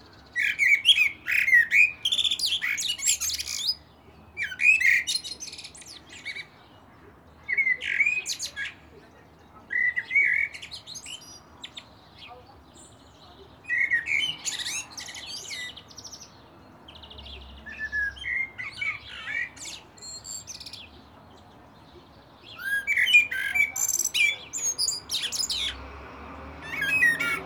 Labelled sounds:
Common Blackbird (Turdus merula)
- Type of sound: song